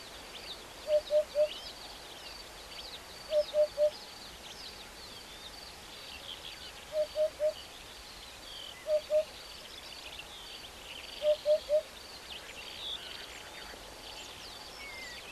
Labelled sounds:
Eurasian Hoopoe (Upupa epops)
- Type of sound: song